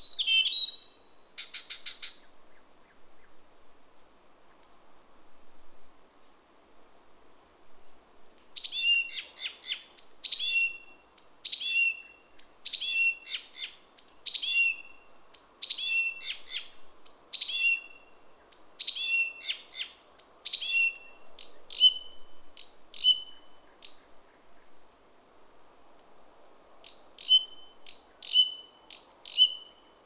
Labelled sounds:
Blyth's Reed Warbler (Acrocephalus dumetorum)